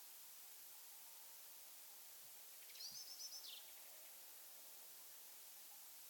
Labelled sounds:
Common Blackbird (Turdus merula)
- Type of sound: alarm call
- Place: Ribeira de Pena e Santo Aleixo de Além-Tâmega (near Ribeira de Pena), Ribeira de Pena, Vila Real, Portugal
- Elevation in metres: 700
- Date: 2021-01-19 16:30